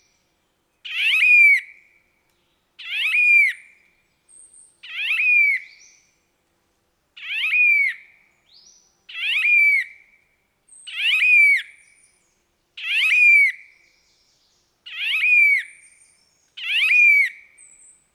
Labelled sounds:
Chestnut-sided Shrike-Vireo (Vireolanius melitophrys)
- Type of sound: song